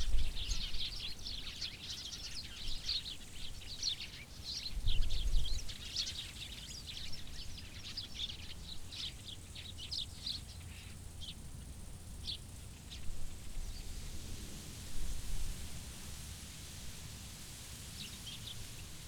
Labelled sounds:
Eurasian Tree Sparrow (Passer montanus)
- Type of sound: call